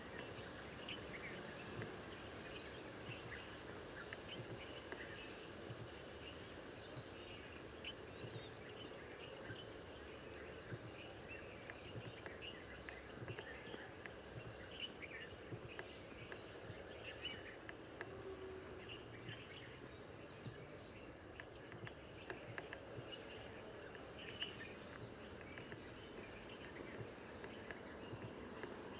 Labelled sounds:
Red-whiskered Bulbul (Pycnonotus jocosus)
- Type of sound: subsong
- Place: Kendujhar (near Kanakana), Northern Division, Odisha, India
- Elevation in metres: 550
- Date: 2024-02-15 00:30